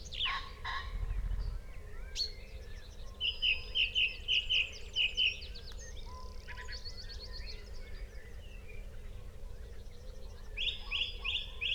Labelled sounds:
Song Thrush (Turdus philomelos)
- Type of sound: song